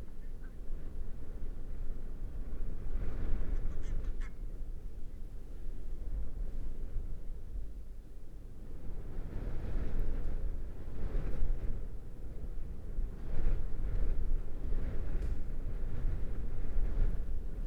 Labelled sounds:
Barnacle Goose (Branta leucopsis)
- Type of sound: call